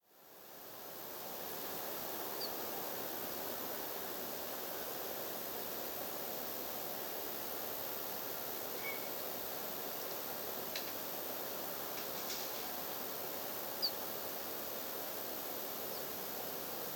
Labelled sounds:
Ortolan Bunting (Emberiza hortulana)
- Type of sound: nocturnal flight call
- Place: Tarnos, Landes, Nouvelle-Aquitaine, France
- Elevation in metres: 40
- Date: 2020-09-07 04:50